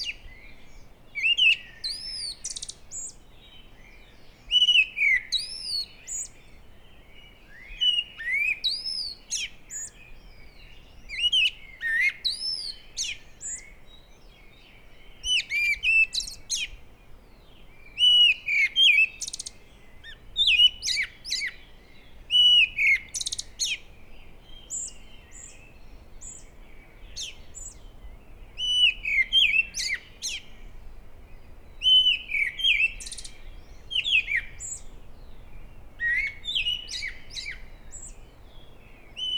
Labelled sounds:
Great Thrush (Turdus fuscater)
- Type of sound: call